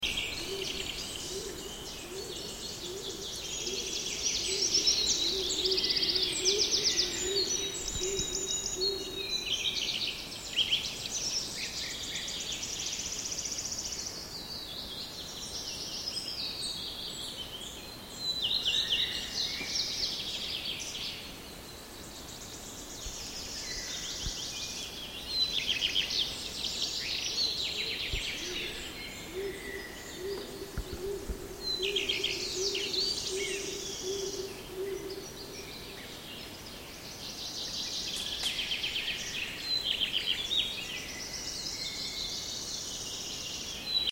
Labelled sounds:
Stock Dove (Columba oenas)
- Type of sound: 3 males, song
- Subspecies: oenas
- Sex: male
- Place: Gmina Leoncin (near Górki), nowodworski, mazowieckie, Poland
- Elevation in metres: 90
- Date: 2016-05-19 07:00
- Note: 3 males in one places, pine forest, pines older than 230 years